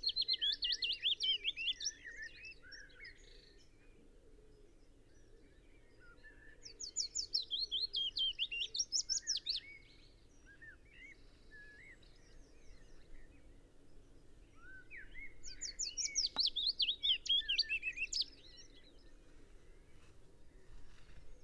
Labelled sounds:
Willow Warbler (Phylloscopus trochilus)
- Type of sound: song